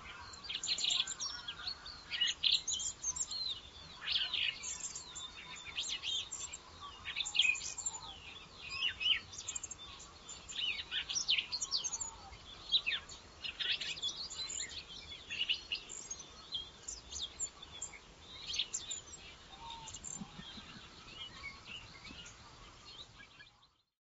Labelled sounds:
Song Thrush (Turdus philomelos)
- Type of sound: subsong